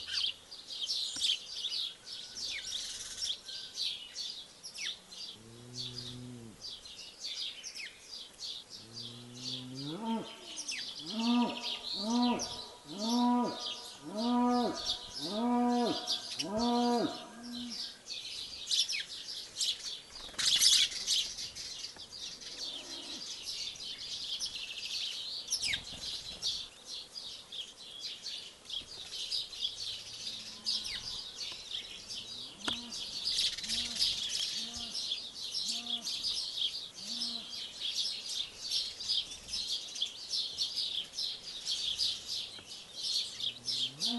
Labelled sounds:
House Sparrow (Passer domesticus)